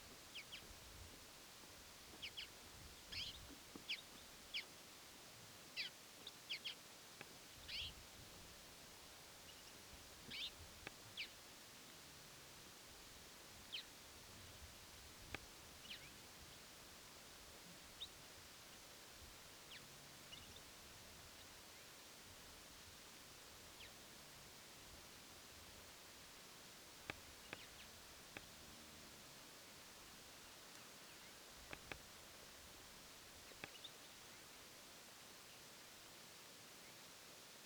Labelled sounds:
Twite (Linaria flavirostris)
- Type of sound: flight call, nocturnal flight call
- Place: Chandmani, Khovd, Mongolia
- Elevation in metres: 3200
- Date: 2022-08-26 06:00